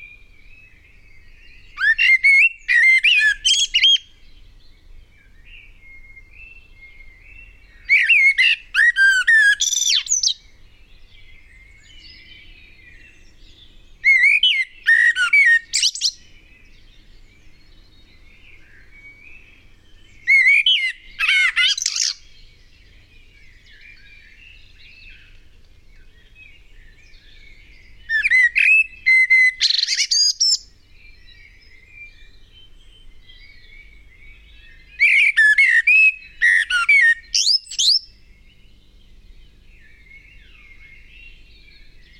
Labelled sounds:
Common Blackbird (Turdus merula)
- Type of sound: song